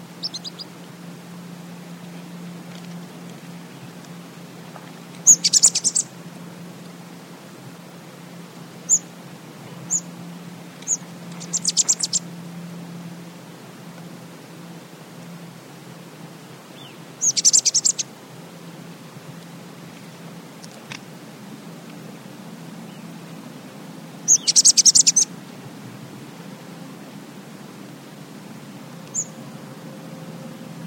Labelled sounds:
Tamarugo Conebill (Conirostrum tamarugense)